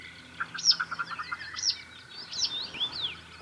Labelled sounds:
Citrine Wagtail (Motacilla citreola)
- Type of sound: call
- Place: Gmina Goniądz (near Budne), moniecki, podlaskie, Poland
- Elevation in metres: 110
- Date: 2011-05-25 06:30